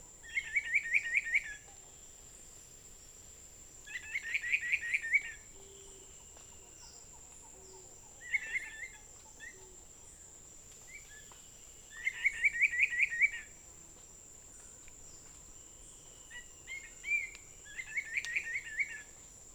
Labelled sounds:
Bright-rumped Attila (Attila spadiceus)
- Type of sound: song